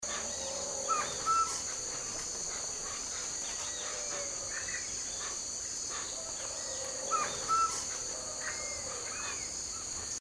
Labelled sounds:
Large-headed Flatbill (Ramphotrigon megacephalum)
- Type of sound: song
- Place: Bosque Ripario Rio Bodoquero - Vd San Jorge; Morelia, Caquetá, Colombia
- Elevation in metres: 240
- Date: 2021-11-21 07:00